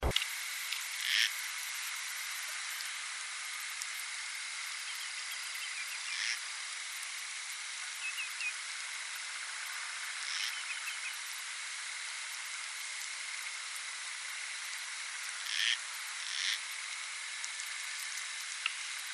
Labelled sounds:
Marsh Owl (Asio capensis)
- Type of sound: call
- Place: Lagnafda, Kenitra, Gharb-Chrarda-Beni Hssen, Morocco
- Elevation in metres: 1
- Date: 2014-03-12 20:00
- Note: Different (up to 5) individuals calling in the wet vegetation